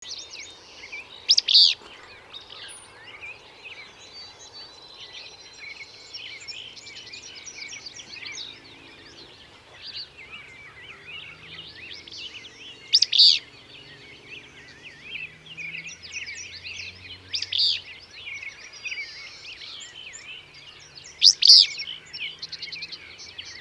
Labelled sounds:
Willow Flycatcher (Empidonax traillii)
- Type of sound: song
- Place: Kettle Moraine State Park, South Unit, Waukesha Co., Wisconsin, United States
- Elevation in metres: 270
- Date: 2009-06-04 08:00